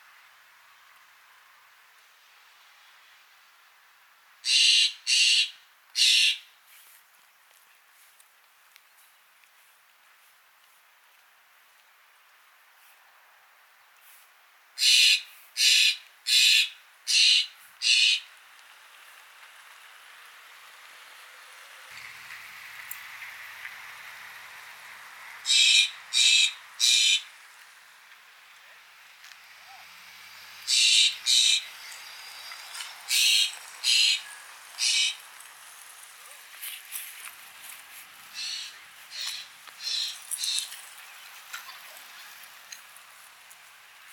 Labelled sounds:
Steller's Jay (Cyanocitta stelleri)
- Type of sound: call
- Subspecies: stelleri
- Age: adult
- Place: Swan Lake, Victoria, B.C., Canada
- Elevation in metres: 10
- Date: 2021-10-06 16:40
- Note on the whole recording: A continuation of XC679450 about ten minutes later: two individuals pestering a small owl (Northern Saw-Whet?) in tall evergreen tree after the owl flew to outer branch. Jays continued to move around the tree calling in this recording